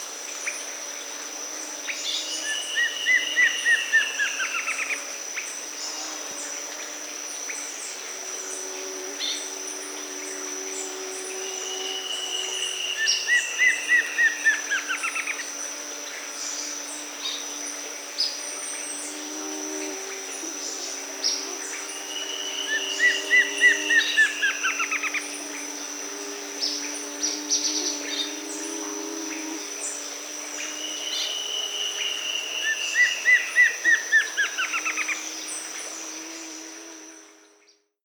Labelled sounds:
Plain Antvireo (Dysithamnus mentalis)
- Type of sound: song
- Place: Nuevo Mundo, Resguardo Indígena Jardín de la Sierra, Orito, Putumayo, Colombia
- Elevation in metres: 1200
- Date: 2019-01-03 08:00